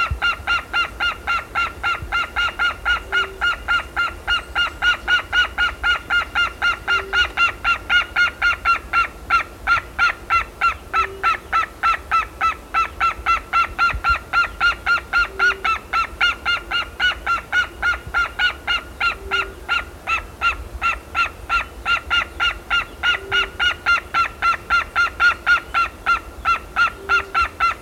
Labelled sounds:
Bearded Guan (Penelope barbata)
- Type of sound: call